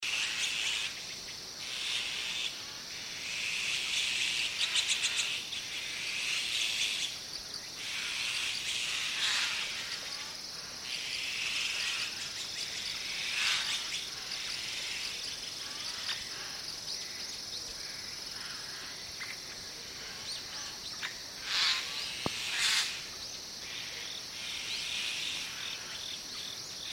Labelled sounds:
Azure-winged Magpie (Cyanopica cyanus)
- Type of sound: alarm call, call
- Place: Seosan-si, Chungcheongnam-do, South Korea
- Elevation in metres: 40
- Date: 2014-09-08 10:00